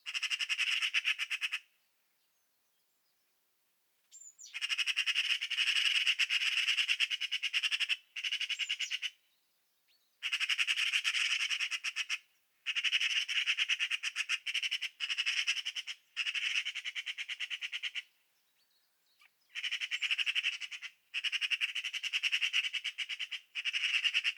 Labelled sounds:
Eurasian Magpie (Pica pica)
- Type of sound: call